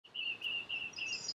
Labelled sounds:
Song Thrush (Turdus philomelos)
- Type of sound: song
- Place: Cavaglio-spoccia, Provincia del Verbano-Cusio-Ossola, Piemonte, Italy
- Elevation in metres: 600
- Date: 2017-06-01 10:00